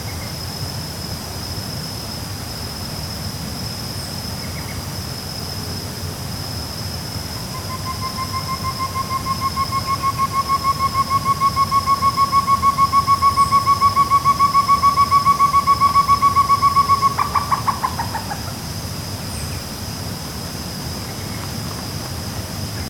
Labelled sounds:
Short-tailed Antthrush (Chamaeza campanisona)
- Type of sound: song